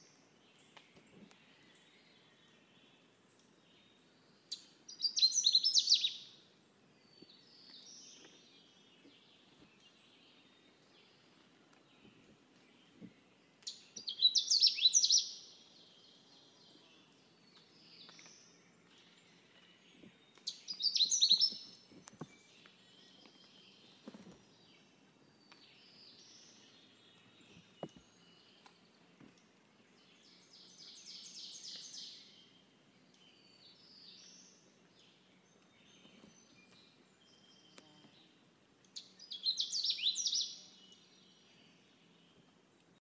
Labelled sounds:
Canada Warbler (Cardellina canadensis)
- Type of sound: song